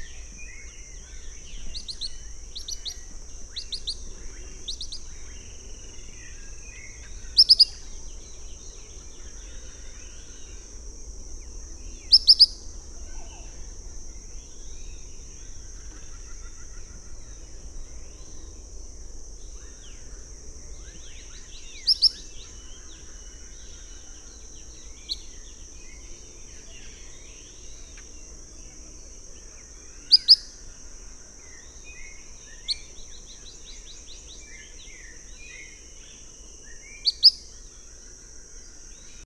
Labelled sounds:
Tropical Kingbird (Tyrannus melancholicus)
- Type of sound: call